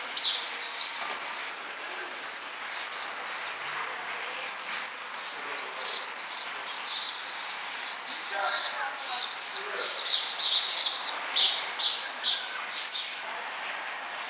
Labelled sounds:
Pallid Swift (Apus pallidus)